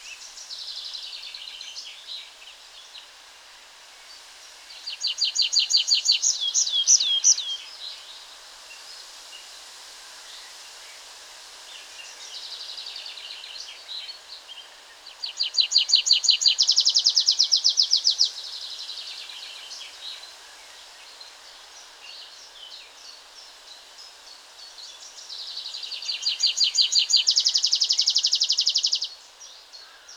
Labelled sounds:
Tree Pipit (Anthus trivialis)
- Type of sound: song